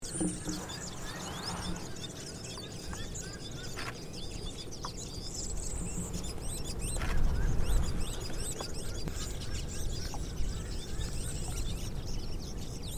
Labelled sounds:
Vieillot's Black Weaver (Ploceus nigerrimus)
- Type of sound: song
- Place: Mbam et Djerem National Park, Sanaga river, near to the WCS research station for Chimpanzee studies, Cameroon
- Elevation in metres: 700
- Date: 2019-03-04 16:00
- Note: Another recording of the same colony as XC465347 but a´prox 8 minutes later